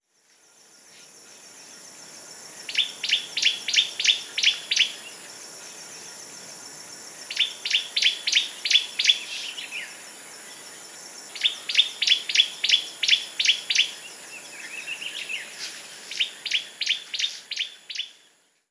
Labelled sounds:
Green-backed Camaroptera (Camaroptera brachyura)
- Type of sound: call
- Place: Gola Rainforest NP, Sierra Leone
- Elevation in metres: 280
- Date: 2023-02-03 11:39